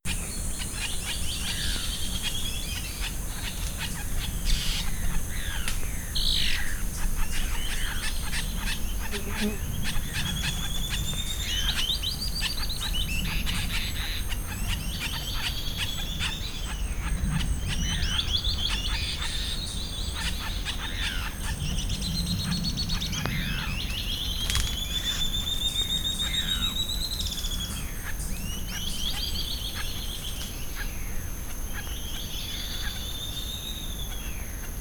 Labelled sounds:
Ocellated Antbird (Phaenostictus mcleannani)
- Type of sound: call, song
- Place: Pipeline Road, Soberania National Park, Panama
- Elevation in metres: 70
- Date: 2017-01-13 15:00